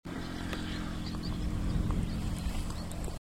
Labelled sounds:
Quailfinch (Ortygospiza atricollis)
- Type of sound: flight call
- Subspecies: atricollis
- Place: Nasia Pond, West Mamprusi, Northern, Ghana
- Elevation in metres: 120
- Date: 2015-04-04 09:00
- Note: Four birds in flight